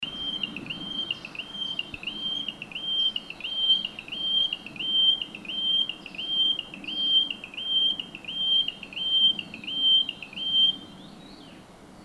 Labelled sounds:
Taiwan Bush Warbler (Locustella alishanensis)
- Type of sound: song
- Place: Dasyeushan Forest Reserve, Taiwan
- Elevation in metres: 1900
- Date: 2009-04-24 07:00